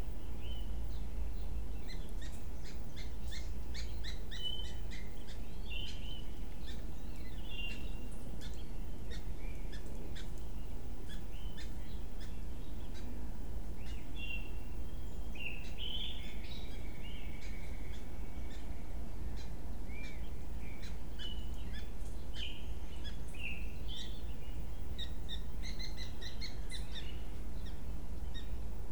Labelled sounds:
Des Murs's Wiretail (Sylviorthorhynchus desmurii)
- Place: Estancilla, Valdivia, Chile
- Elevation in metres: 10
- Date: 2024-01-22 07:00